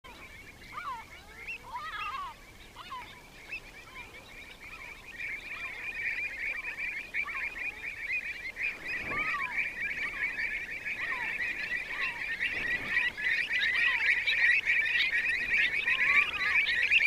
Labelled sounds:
Pied Avocet (Recurvirostra avosetta)
- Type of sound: flight call
- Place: salinas de bonanza, sanlúcar de barrameda, cádiz, andalucía, Spain
- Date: 2016-06-18
- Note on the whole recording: Numeroso grupo en vuelo junto con cigueñuelas